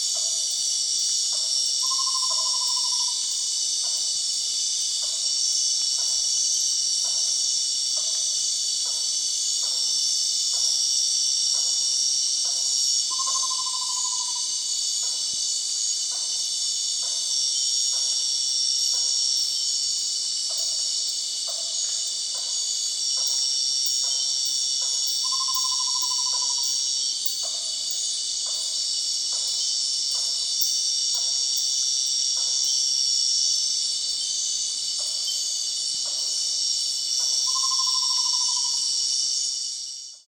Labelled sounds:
Amazonian Pygmy Owl (Glaucidium hardyi)
- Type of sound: song